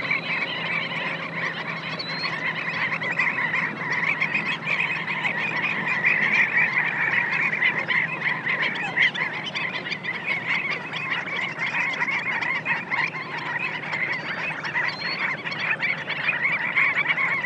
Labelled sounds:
Black-necked Stilt (Himantopus mexicanus)
- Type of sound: call